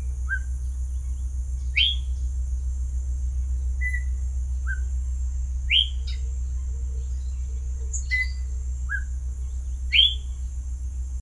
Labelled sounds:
Black-striped Sparrow (Arremonops conirostris)
- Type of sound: song